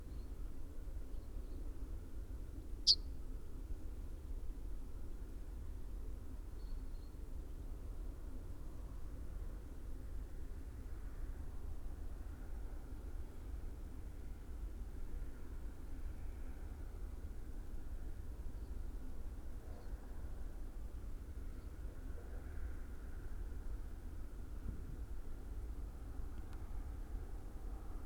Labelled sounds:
Yellowhammer (Emberiza citrinella)
- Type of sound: call
- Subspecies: citrinella
- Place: Great Britain (near Helperthorpe), North Yorkshire, England, United Kingdom
- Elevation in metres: 80
- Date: 2019-02-11 08:15